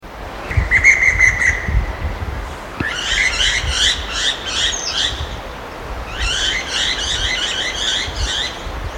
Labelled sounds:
Striated Laughingthrush (Grammatoptila striata)
- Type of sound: call
- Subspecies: sikkimensis
- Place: Trashigang, Bhutan
- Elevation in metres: 2200
- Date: 1995-01-23 10:00